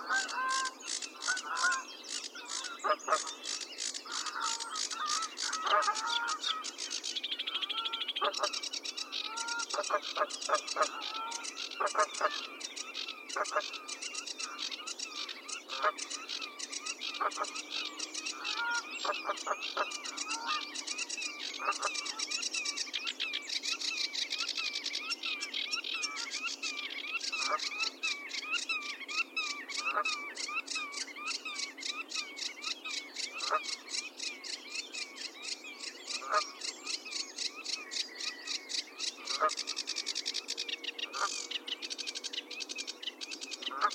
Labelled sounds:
Canada Goose (Branta canadensis)